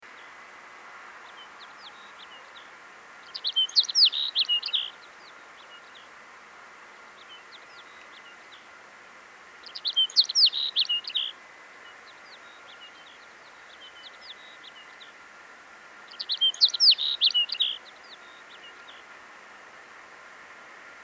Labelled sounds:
Bell's Sparrow (Artemisiospiza belli)
- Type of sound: song
- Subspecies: canescens
- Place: Petroleum Club Rd., Maricopa, Kern County, California, United States
- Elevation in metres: 200
- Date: 2015-05-05 06:40